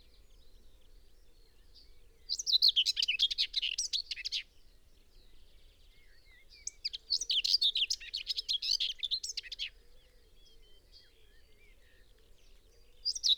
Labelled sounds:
Common Whitethroat (Curruca communis)
- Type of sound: song